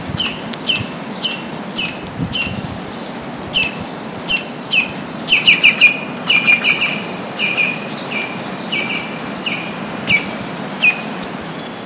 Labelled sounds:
Campo Flicker (Colaptes campestris)
- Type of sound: alarm call
- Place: Comandatuba Island, Una, Bahia, Brazil
- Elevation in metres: 0
- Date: 2013-10-09 07:00